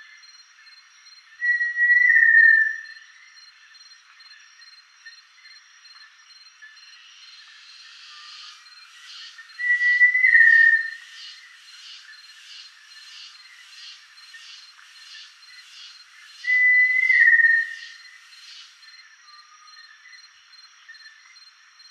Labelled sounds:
Little Tinamou (Crypturellus soui)
- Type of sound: song